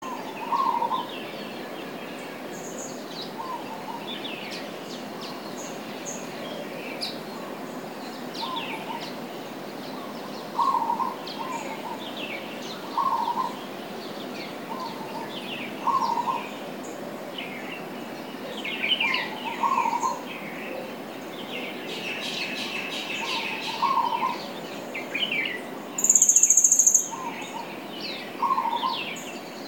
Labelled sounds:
Zebra Dove (Geopelia striata)
- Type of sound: song
- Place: Curepipe, Plaines Wilhems, Mauritius
- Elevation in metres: 600
- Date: 2014-12-16 08:30